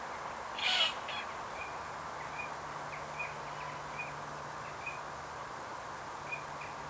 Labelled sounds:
Eurasian Teal (Anas crecca)
- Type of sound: Sneezing, call, whistle
- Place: Le Mesnil-Saint-Denis, Yvelines, Île-de-France, France
- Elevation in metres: 170
- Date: 2020-12-07 22:00